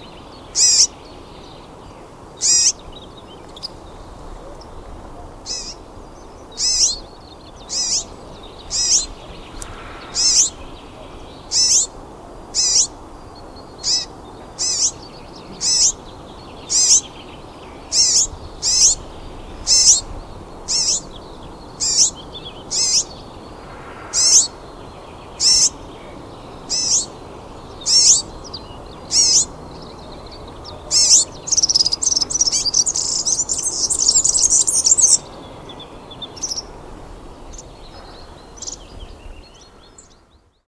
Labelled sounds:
European Serin (Serinus serinus)